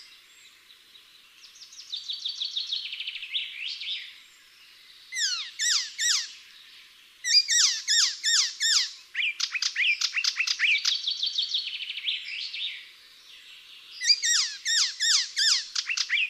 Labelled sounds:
Icterine Warbler (Hippolais icterina)
- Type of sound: song